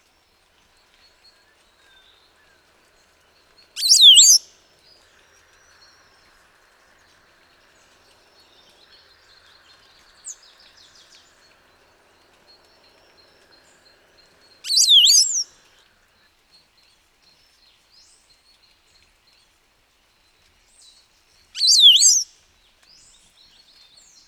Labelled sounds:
Black-cowled Saltator (Saltator nigriceps)
- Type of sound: song